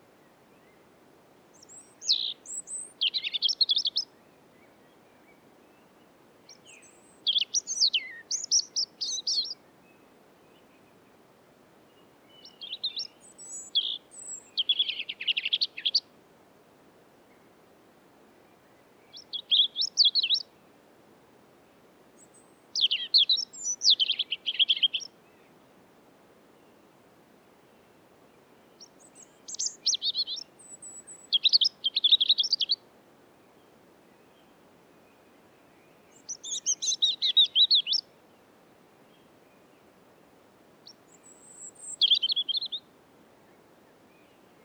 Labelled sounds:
European Robin (Erithacus rubecula)
- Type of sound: song